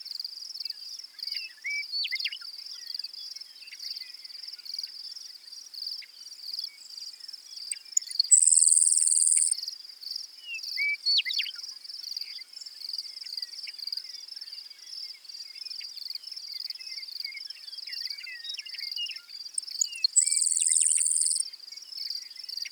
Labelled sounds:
Grasshopper Sparrow (Ammodramus savannarum)
- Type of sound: song